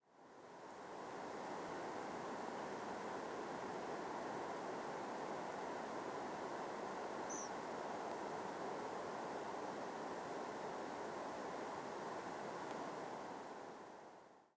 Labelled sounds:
Tree Pipit (Anthus trivialis)
- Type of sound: nocturnal flight call
- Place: Robertsfors Ö, Robertsfors Municipality, Västerbottens län, Sweden
- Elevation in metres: 0
- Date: 2023-08-27 01:00